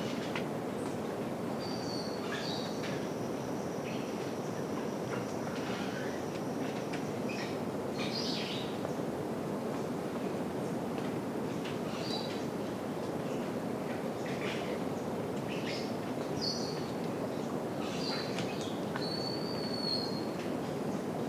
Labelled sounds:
Red-bellied Grackle (Hypopyrrhus pyrohypogaster)